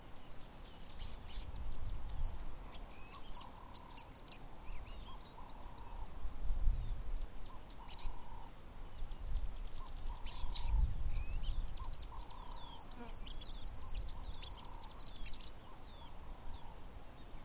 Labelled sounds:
Southern Double-collared Sunbird (Cinnyris chalybeus)
- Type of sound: song
- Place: West Coast National Park, Western Cape, South Africa
- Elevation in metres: 0
- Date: 2014-08-30 14:00